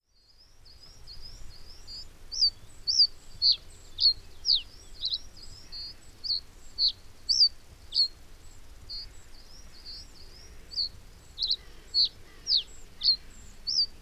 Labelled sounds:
Common Reed Bunting (Emberiza schoeniclus)
- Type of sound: song
- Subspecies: schoeniclus
- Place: Great Britain, Norfolk, England, United Kingdom
- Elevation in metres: 30
- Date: 2020-06-16 11:00